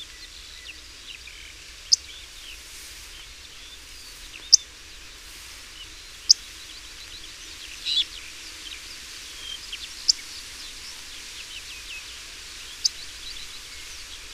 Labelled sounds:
Corn Bunting (Emberiza calandra)
- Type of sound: call